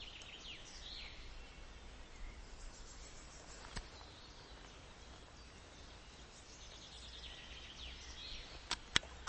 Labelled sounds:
Common Chaffinch (Fringilla coelebs)
- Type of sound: song
- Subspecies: coelebs
- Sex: male
- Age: adult
- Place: Płaza Dolna II. (near Płaza), Powiat chrzanowski, Małopolskie, Poland
- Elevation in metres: 320
- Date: 2021-05-02 11:00